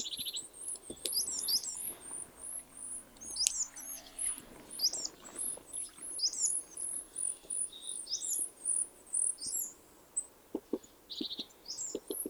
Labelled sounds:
Willow Tit (Poecile montanus)